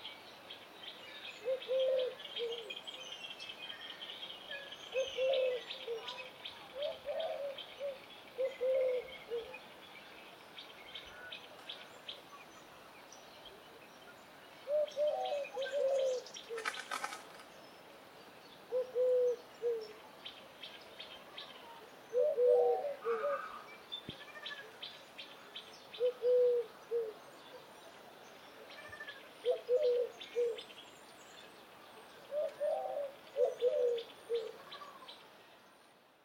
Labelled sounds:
Eurasian Collared Dove (Streptopelia decaocto)
- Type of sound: song